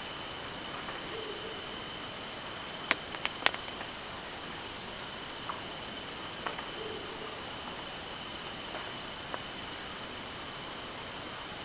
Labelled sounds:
African Wood Owl (Strix woodfordii)
- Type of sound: call